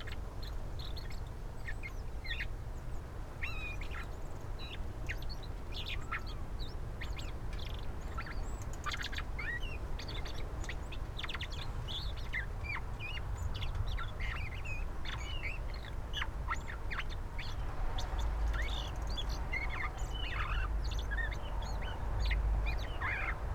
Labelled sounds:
Common Blackbird (Turdus merula)
- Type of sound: subsong